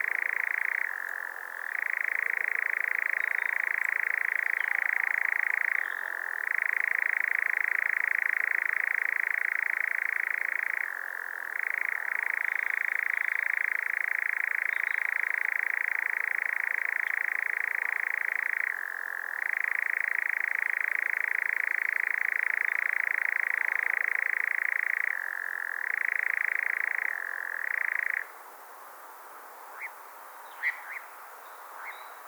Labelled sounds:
European Nightjar (Caprimulgus europaeus)